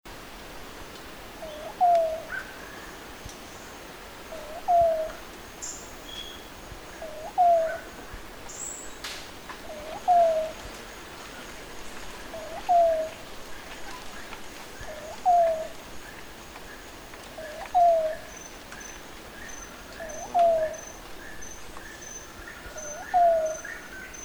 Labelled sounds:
Purplish-backed Quail-Dove (Zentrygon lawrencii)
- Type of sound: call
- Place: Cerro Vistamares, Chagres NP, Panama
- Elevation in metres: 800
- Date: 2015-05-09 10:00